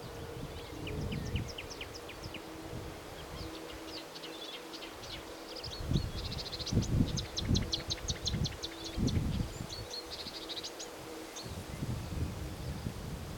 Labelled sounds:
Marsh Warbler (Acrocephalus palustris)
- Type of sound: song